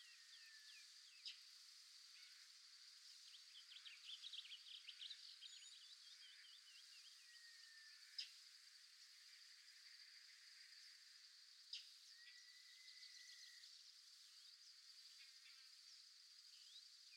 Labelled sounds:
Montezuma Quail (Cyrtonyx montezumae)
- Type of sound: call